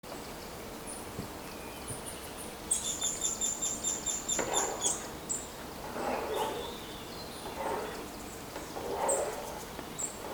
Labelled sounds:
Japanese Pygmy Woodpecker (Yungipicus kizuki)
- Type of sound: song
- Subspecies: permutatus
- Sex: male
- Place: Khasanskiy rayon, Primorskiy kray, Russian Federation
- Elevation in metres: 130
- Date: 2015-05-28 09:00